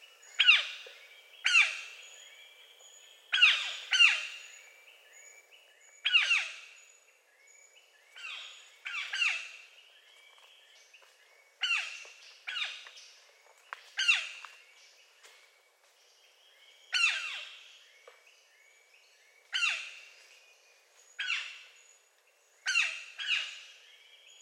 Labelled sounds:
White-bellied Woodpecker (Dryocopus javensis)
- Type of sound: call
- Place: St. Paul's Subterranean N.P., Philippines
- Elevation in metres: 50
- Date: 2016-05-11 07:00